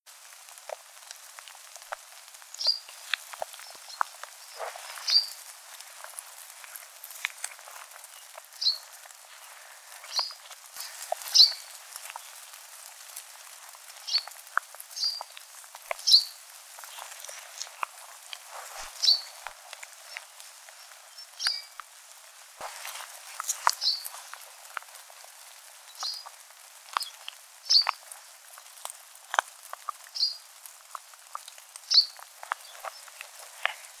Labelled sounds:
Hawaii Creeper (Loxops mana)
- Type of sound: Call
- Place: Hakalau NWR, E slope Mauna Kea, Hawai'i (Big Island), HA, United States
- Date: 2011-11-12 11:40
- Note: Two individuals. Rain audible. Heavily edited to reduce noise